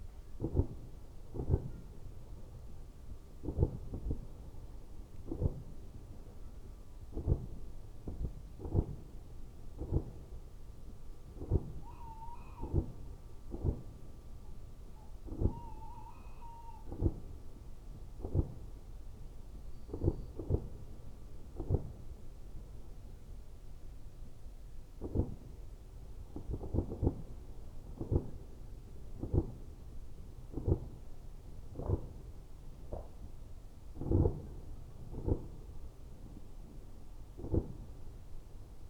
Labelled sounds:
Tawny Owl (Strix aluco)
- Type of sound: call